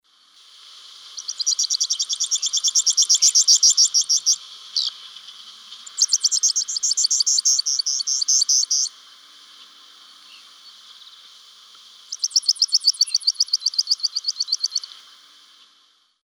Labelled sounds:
Grassland Yellow Finch (Sicalis luteola)
- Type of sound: song
- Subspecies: bogotensis
- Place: Azuay: 6 km N Nabón, Ecuador
- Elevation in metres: 2975
- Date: 1997-05-22 07:40